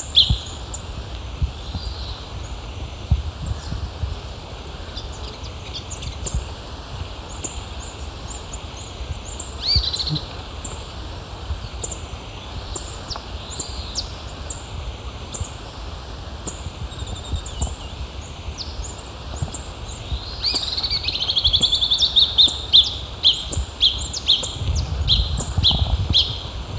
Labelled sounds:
Scarlet-browed Tanager (Heterospingus xanthopygius)
- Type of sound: call